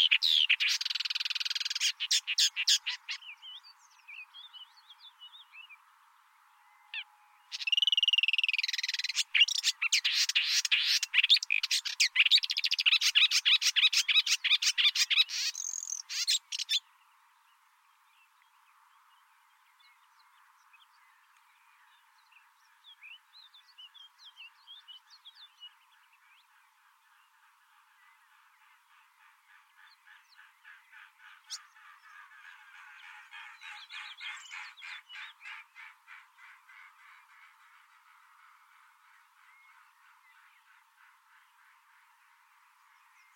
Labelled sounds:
Marsh Warbler (Acrocephalus palustris)
- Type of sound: song